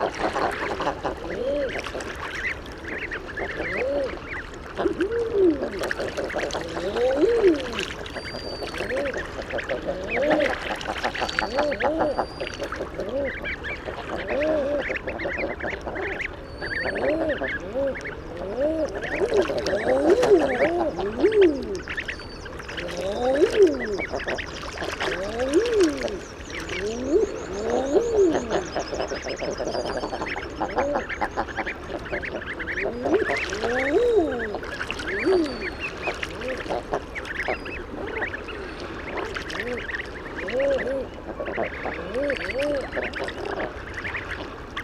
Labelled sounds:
Common Eider (Somateria mollissima)